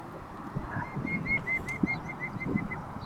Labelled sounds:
Iberian Green Woodpecker (Picus sharpei)
- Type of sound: call
- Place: Paderne, Albufeira, Faro, Portugal
- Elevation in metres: 60
- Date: 2019-03-30 15:28
- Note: initially intended as Hieraaetus pennatus compare XC464258